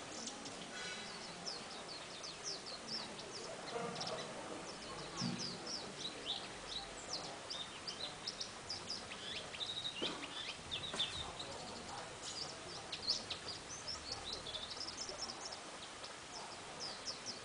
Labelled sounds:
Swinhoe's White-eye (Zosterops simplex)
- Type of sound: song